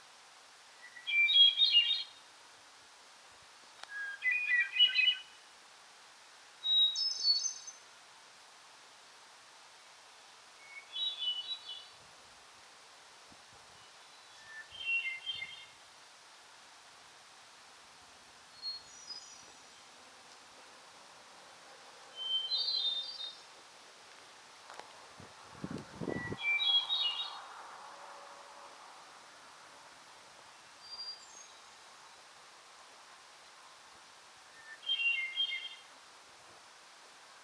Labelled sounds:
Hermit Thrush (Catharus guttatus)
- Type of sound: song